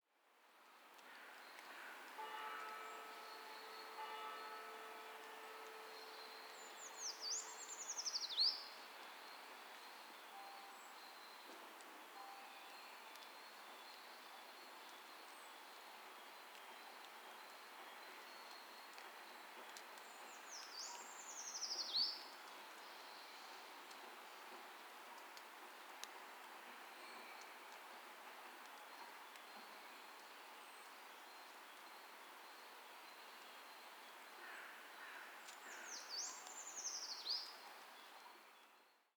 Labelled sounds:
Eurasian Treecreeper (Certhia familiaris)
- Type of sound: song
- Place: Gemeinde Schlins (near Schlins), Feldkirch, Vorarlberg, Austria
- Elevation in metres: 550
- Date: 2022-02-25 08:30